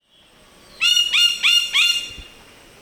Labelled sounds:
Rufous Woodpecker (Micropternus brachyurus)
- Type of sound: call
- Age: adult
- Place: Porora, India
- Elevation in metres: 50
- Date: 2023-04-25 18:34